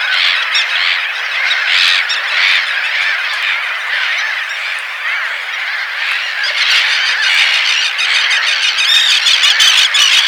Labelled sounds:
Common Tern (Sterna hirundo)